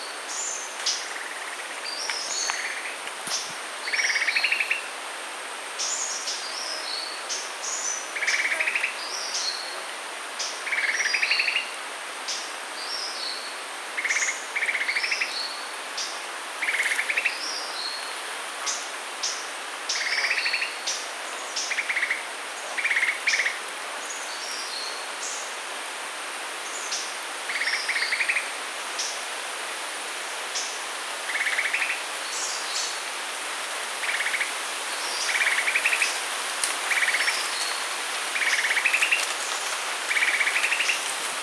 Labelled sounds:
Cream-vented Bulbul (Pycnonotus simplex)
- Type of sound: song
- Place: Riau Archipelago (coordinates not specific), Indonesia
- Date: 2019-10-08 13:12